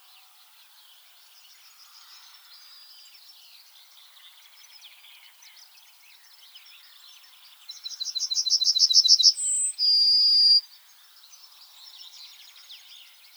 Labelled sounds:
Yellowhammer (Emberiza citrinella)
- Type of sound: song